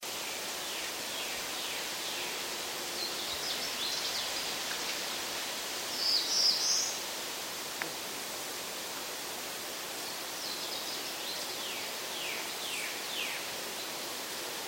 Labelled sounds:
Black-throated Blue Warbler (Setophaga caerulescens)
- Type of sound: song
- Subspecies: caerulescens
- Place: Bashakill, Sullivan, New York, United States
- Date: 2013-05-27 16:18